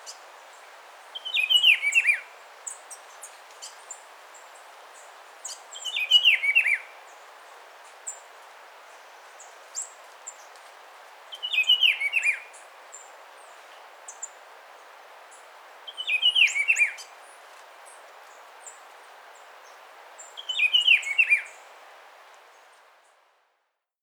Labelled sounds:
Black-billed Peppershrike (Cyclarhis nigrirostris)
- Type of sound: song